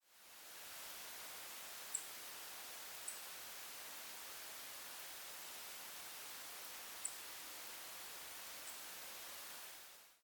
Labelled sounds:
Song Thrush (Turdus philomelos)
- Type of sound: call, flight call
- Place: Genova, Città Metropolitana di Genova, Liguria, Italy
- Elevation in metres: 440
- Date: 2020-12-07 11:17